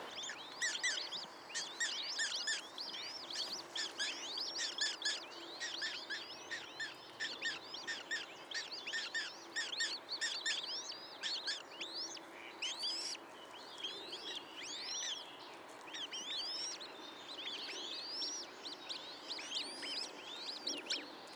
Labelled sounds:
Eurasian Coot (Fulica atra)
- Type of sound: begging call, chicks calling
- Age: juvenile
- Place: Trappes, Yvelines, Île-de-France, France
- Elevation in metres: 160
- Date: 2018-05-12 07:00